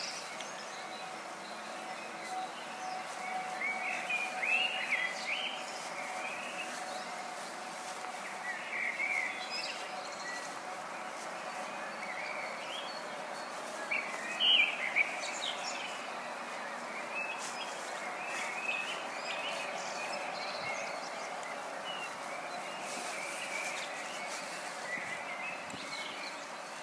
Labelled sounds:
Common Blackbird (Turdus merula)
- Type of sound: song